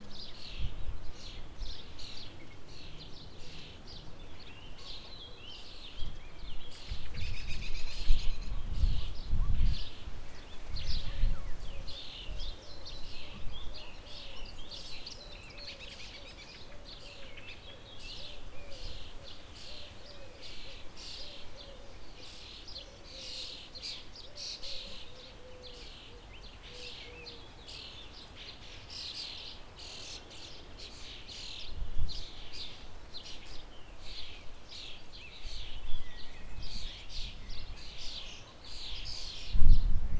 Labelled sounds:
Common Starling (Sturnus vulgaris)
- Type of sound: alarm call, call
- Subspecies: granti
- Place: Paul da Pedreira do Cabo Da Praia, Praia da Vitória, Azores, Portugal
- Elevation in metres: 0
- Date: 2023-07-16 17:22